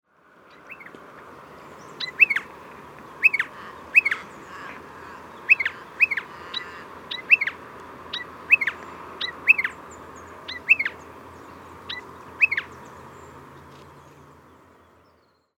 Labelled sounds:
Striated Pardalote (Pardalotus striatus)
- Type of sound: call
- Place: Miandetta, Devonport City Council, Tasmania, Australia
- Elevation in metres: 0
- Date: 2019-08-07 08:30